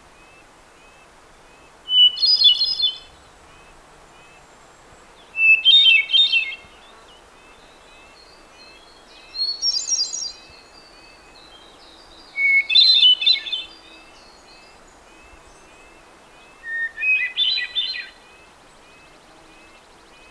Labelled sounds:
Hermit Thrush (Catharus guttatus)
- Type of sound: song